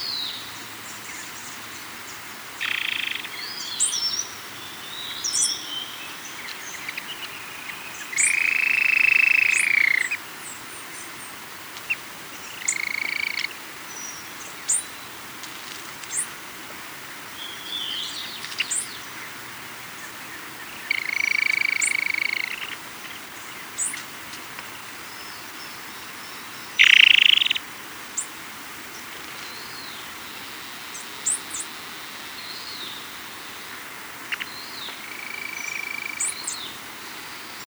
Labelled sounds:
Caatinga Antwren (Herpsilochmus sellowi)